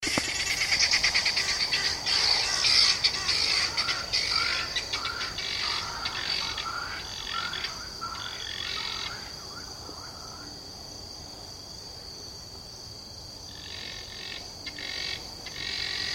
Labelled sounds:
Helmeted Guineafowl (Numida meleagris)
- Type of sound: alarm call, call, flight call
- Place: Xanadu Farm, Lusaka, Zambia
- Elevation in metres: 1300
- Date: 2012-12-25 17:00
- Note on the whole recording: Flock of about 20 birds chased by dogs and flew up into a trees